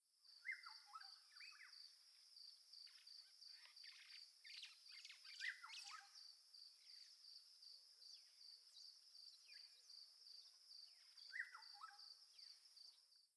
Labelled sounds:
Black-headed Oriole (Oriolus larvatus)
- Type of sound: song
- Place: Masinga (near Mavuria), Masinga, Machakos County, Kenya
- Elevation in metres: 1100
- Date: 2022-05-14 06:30